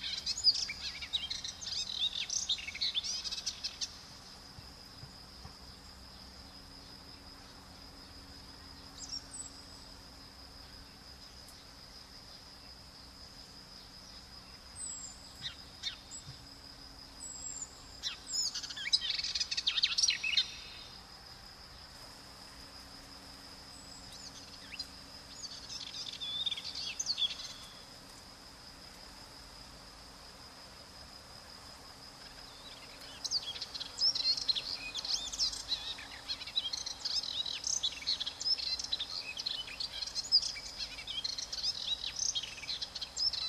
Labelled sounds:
Melodious Warbler (Hippolais polyglotta)
- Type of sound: song